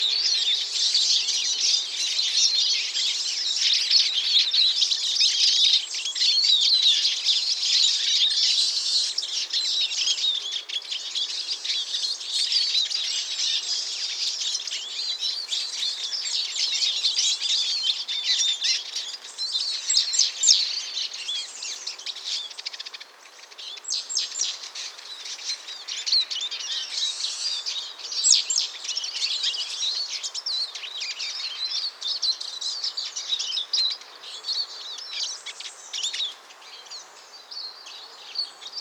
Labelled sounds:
Eurasian Siskin (Spinus spinus)
- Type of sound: call, flight call, song
- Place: Dampierre-en-Yvelines, Yvelines, Île-de-France, France
- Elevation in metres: 100
- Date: 2020-01-25 09:00